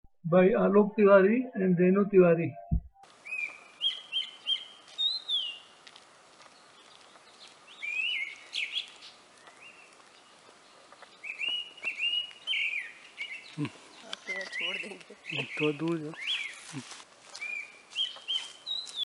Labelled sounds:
Grey-winged Blackbird (Turdus boulboul)
- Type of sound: song
- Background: Rufous-bellied Niltava (Niltava sundara), Ashy Drongo (Dicrurus leucophaeus), Eurasian Jay (Garrulus glandarius), Scaly-bellied Woodpecker (Picus squamatus), Black Bulbul and Slaty-headed Parakeet were species present and were identified. Some other Thrushes and Laughing Thrushes were present as well ( could not be identified precisely )
- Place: D.P.F.Dain Kund, Chamba, Himachal Pradesh, India
- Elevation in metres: 2417
- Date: 2008-06-24 11:00
- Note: This ID of this recording has not yet been independently confirmed *Recording not modified, only duration shortened. *High Altitude Himalayan Hill-slope forest. *Bird was singing in the canopy and there was a return call from some distance. *Scaly-bellied Woodpecker, White-throated Laughing Thrushes, Eurasian Jay, Rufous-bellied Niltava, Ashy Drongo, Black Bulbul and Slaty-headed Parakeet were species present and were identified. Some other Thrushes and Laughing Thrushes were present as well ( could not be identified precisely )